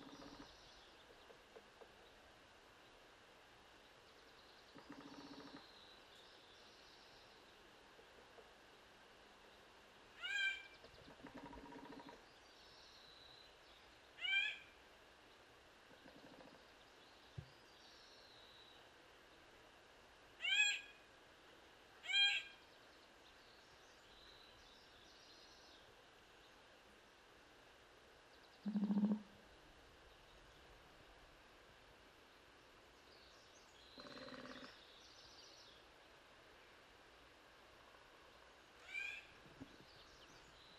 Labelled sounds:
Acorn Woodpecker (Melanerpes formicivorus)